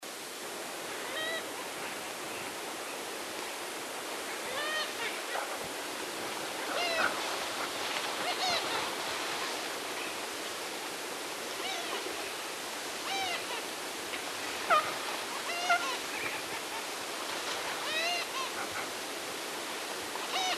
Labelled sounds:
Magellanic Woodpecker (Campephilus magellanicus)
- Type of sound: begging call, call
- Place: Parque Nacional Vicente Pérez Rosales, Puerto Varas, Llanquihue, Los Lagos, Chile
- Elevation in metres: 100
- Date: 2020-02-26 20:20
- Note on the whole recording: DCB 801-1